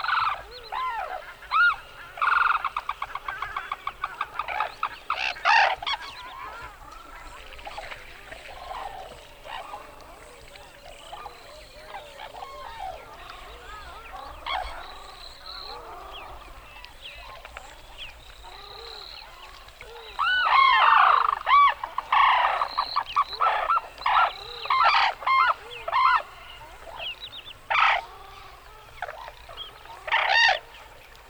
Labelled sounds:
Sarus Crane (Antigone antigone)
- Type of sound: call